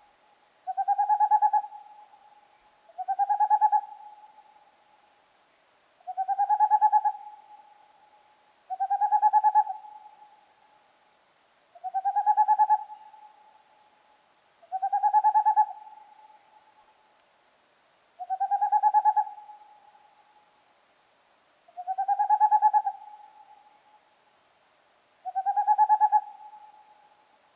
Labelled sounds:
Boreal Owl (Aegolius funereus)
- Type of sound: song